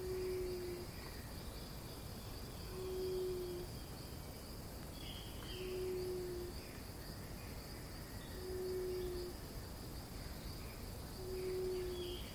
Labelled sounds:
Ruddy Quail-Dove (Geotrygon montana)
- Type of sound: song